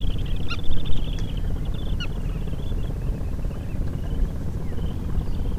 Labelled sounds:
Black-tailed Godwit (Limosa limosa)
- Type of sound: flight call
- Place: Hatia Island, Noakhali District, Chittagong Division, Bangladesh
- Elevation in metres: 0
- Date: 2019-01-12 08:30